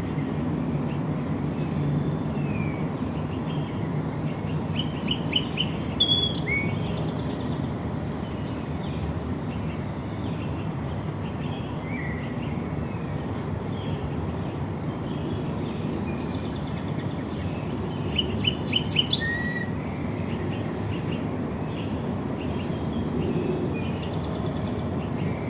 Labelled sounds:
Song Sparrow (Melospiza melodia)
- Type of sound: song